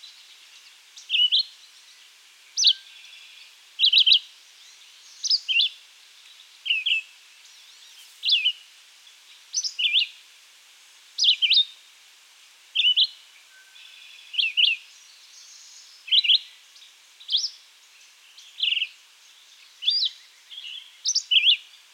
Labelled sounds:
Red-eyed Vireo (Vireo olivaceus)
- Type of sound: song